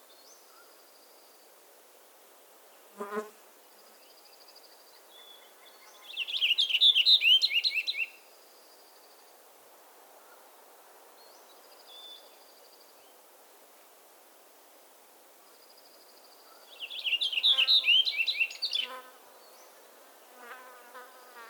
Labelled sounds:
Cassin's Finch (Haemorhous cassinii)
- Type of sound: song